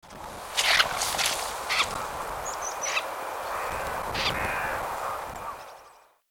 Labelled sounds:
Common Snipe (Gallinago gallinago)
- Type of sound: call
- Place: Send, Surrey, England, United Kingdom
- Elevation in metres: 20